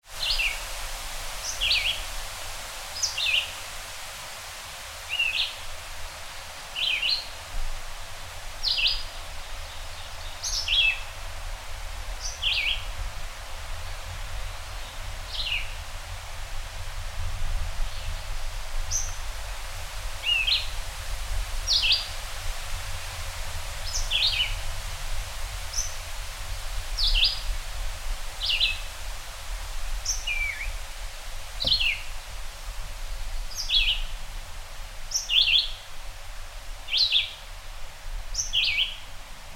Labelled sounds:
Red-eyed Vireo (Vireo olivaceus)
- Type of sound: song
- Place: Puslinch, Hamilton Division, Ontario, Canada
- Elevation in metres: 280
- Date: 2019-07-13 11:30
- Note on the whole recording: High in canopy. Background noise is leaves rustling (quite windy)